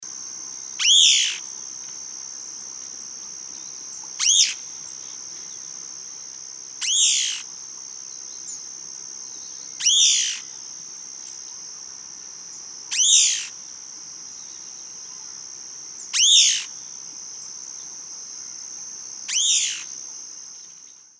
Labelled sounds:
Large-tailed Antshrike (Mackenziaena leachii)
- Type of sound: call
- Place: Conceicao de Ibitipoca, MG, Brazil
- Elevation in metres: 1200
- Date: 2001-03-14 10:20
- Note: Gallery forest in a marshy valley bottom. Natural calls of a female, moving through upper branches of trees along a stream